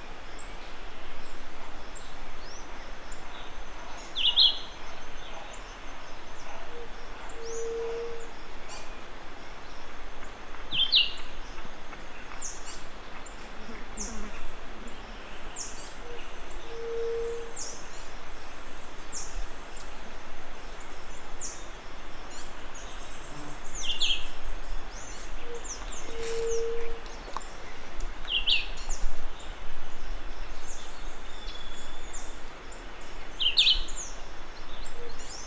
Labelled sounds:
Chivi Vireo (Vireo chivi)
- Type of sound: song